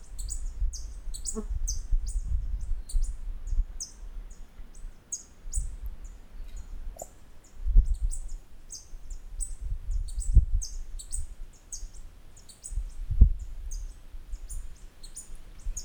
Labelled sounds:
Lesser Violetear (Colibri cyanotus)
- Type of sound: song